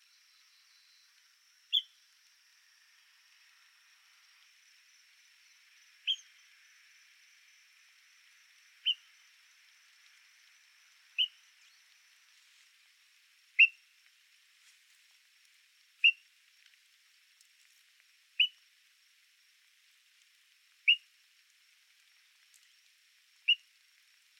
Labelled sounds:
Maranon Crescentchest (Melanopareia maranonica)
- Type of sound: call
- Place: La Chonta (near Pucabamba), Chinchipe, Zamora Chinchipe, Ecuador
- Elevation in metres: 1200
- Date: 2021-07-18 17:30